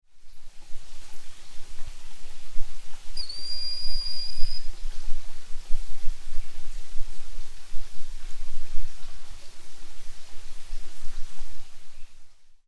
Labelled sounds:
Broad-winged Hawk (Buteo platypterus)
- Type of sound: call
- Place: San Luis Aguacayo, Cuscatlan, El Salvador
- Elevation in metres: 440
- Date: 2013-02-22
- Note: River noise in the background. Amplified recording. Recorded at San Luis Aguacayo